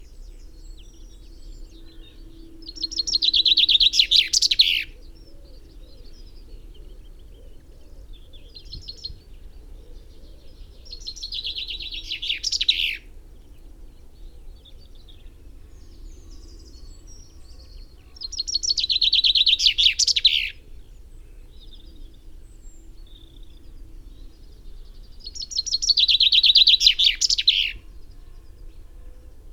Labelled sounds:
Common Chaffinch (Fringilla coelebs)
- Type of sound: song
- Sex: male
- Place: Ryedale District (near West Lutton), North Yorkshire, England, United Kingdom
- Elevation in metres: 100
- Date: 2012-02-25 07:04